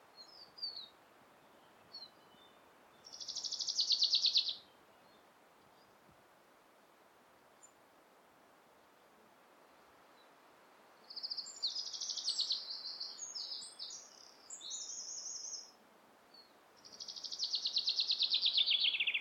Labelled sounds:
Common Chaffinch (Fringilla coelebs)
- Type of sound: song